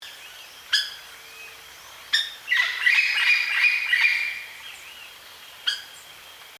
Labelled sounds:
Orange-winged Amazon (Amazona amazonica)
- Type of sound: call
- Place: Reserva Ecológica de Guapi Açu (REGUA), RJ, Brazil
- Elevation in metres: 30
- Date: 2017-09-08 06:00
- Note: The call beginning at 0:02 is the Amazon, in the near background is the Slaty-breasted Wood Rail and the far background is a Great Kiskadee